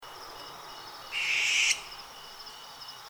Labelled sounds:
American Barn Owl (Tyto furcata)
- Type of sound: call
- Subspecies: tuidara
- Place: Três Lagoas, Mato Grosso do Sul, Brazil
- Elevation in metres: 320
- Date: 2012-08-12 06:00
- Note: FNJV 29426 - Casa da Floresta